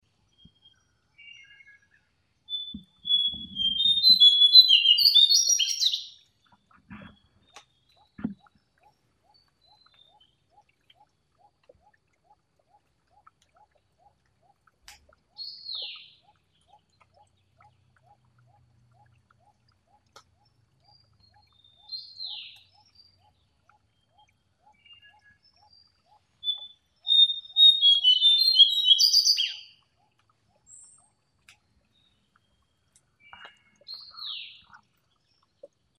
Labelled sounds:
Lesser Shortwing (Brachypteryx leucophris)
- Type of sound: song
- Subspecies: wrayi
- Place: Bukit Fraser, border of Pahang and Selangor, Malaysia
- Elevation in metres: 1200
- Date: 2015-08-15 07:30
- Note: different individual with XC303764 but not far away